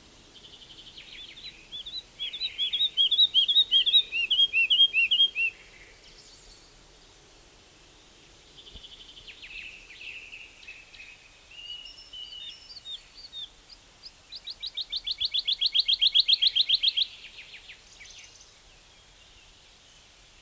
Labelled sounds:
Woodlark (Lullula arborea)
- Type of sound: song